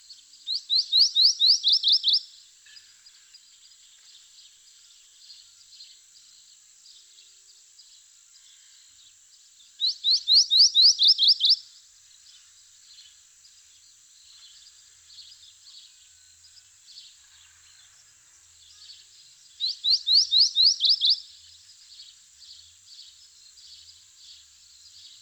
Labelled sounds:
Cinnamon-rumped Seedeater (Sporophila torqueola)
- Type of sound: song
- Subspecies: torqueola
- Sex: male
- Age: adult
- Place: Erongarícuaro, Michoacán, Mexico
- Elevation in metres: 2000
- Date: 2020-07-11 10:00